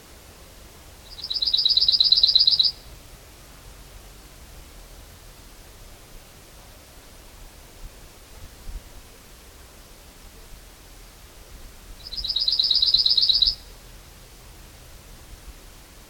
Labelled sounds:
Cirl Bunting (Emberiza cirlus)
- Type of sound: song